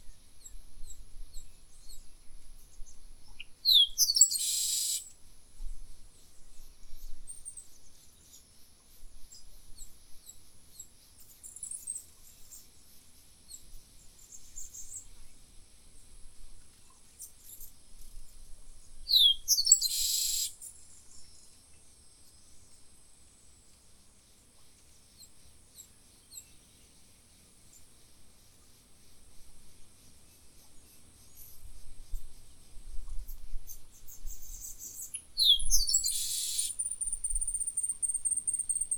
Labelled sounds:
Chestnut-capped Blackbird (Chrysomus ruficapillus)
- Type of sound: song
- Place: Botucatu, São Paulo, Brazil
- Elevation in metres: 850
- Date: 2018-12-21 09:30